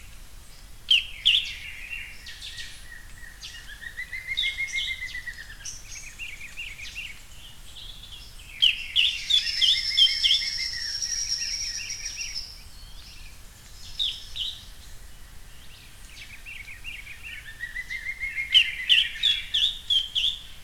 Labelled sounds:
Ferruginous Antbird (Drymophila ferruginea)
- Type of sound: duet
- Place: Intervales National Park, Sao Paulo, Brazil
- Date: 2004-08-05 10:45
- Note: ID certainty 100%. (Archiv. tape 331 side A track 27 seq. A)